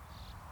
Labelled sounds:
Sand Martin (Riparia riparia)
- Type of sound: flight call
- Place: Gmina Osieczna (near Osieczna), leszczyński, Wielkopolskie, Poland
- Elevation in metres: 100
- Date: 2021-08-09 18:53
- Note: Farmland. Windy. Recorder Zoom H5 + Sennheiser MKE600. No edit